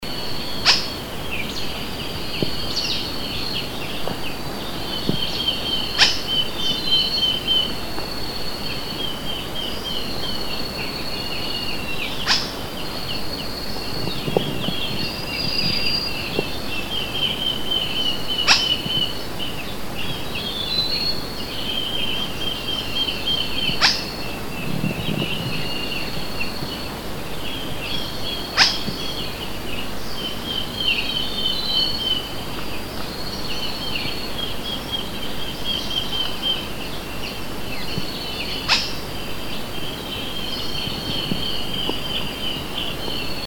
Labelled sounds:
Pale-shouldered Cicadabird (Edolisoma dohertyi)
- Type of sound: call
- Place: Poco Ranaka, Flores, Indonesia
- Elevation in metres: 1600
- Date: 1998-10-02